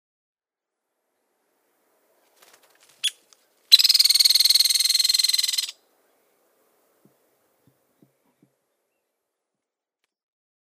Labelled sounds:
Striped Woodpecker (Veniliornis lignarius)
- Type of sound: song
- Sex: male
- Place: Contulmo, Arauco Province, Bio-Bio, Chile
- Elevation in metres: 10
- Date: 2014-04-27 13:30
- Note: Natural vocalization when foraging between Myrceugenia exsucca